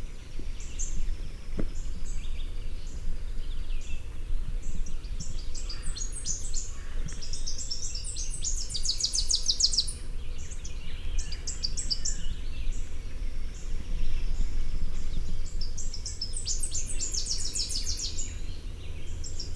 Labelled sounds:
Tennessee Warbler (Leiothlypis peregrina)
- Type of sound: song